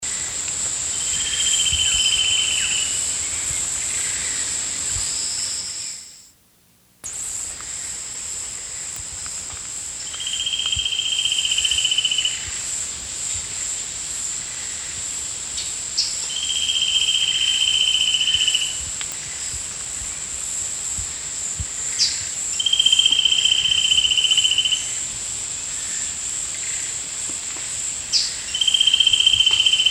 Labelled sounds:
Trilling Gnatwren (Ramphocaenus melanurus)
- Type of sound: song
- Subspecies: duidae
- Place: Orellana: 'Maxus' road km 37 (27 km SSE Pompeya), Ecuador
- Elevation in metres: 250
- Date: 1994-11-13